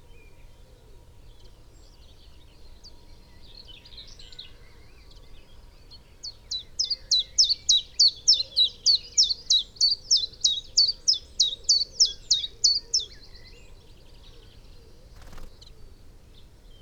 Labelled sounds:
Common Chiffchaff (Phylloscopus collybita)